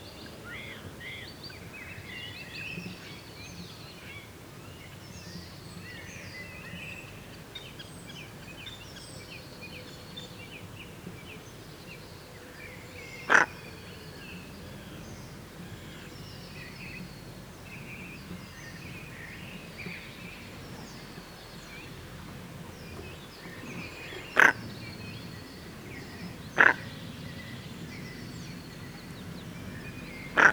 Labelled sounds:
Common Merganser (Mergus merganser)
- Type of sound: call